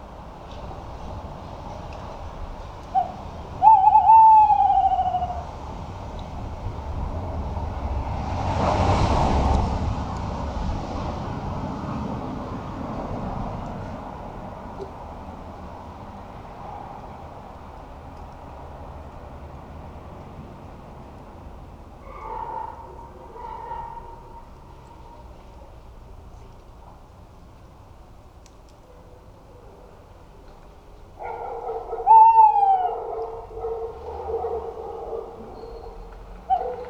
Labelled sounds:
Tawny Owl (Strix aluco)
- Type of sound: song